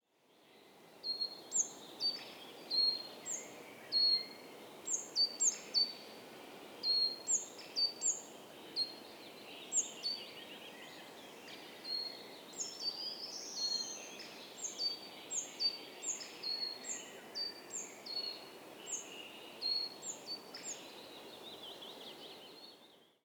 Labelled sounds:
Coal Tit (Periparus ater)
- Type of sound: call
- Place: Gmina Wyry (near Wyry), Powiat mikołowski, Śląskie, Poland
- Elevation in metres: 260
- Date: 2021-05-19 20:15